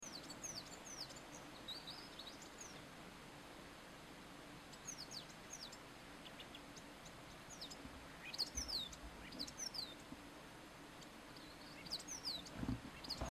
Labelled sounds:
Chestnut-rumped Thornbill (Acanthiza uropygialis)
- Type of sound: call
- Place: Brookfield Conservation Park, SA, Australia
- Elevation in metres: 80
- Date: 2015-07-20 13:00